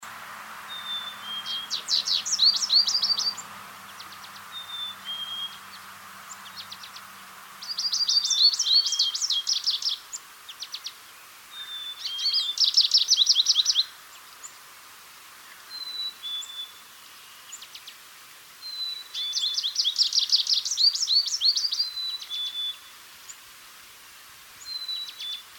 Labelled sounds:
American Goldfinch (Spinus tristis)
- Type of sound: song
- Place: Marsh View, Oakland County, Michigan, United States
- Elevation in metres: 280
- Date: 2016-04-15 10:00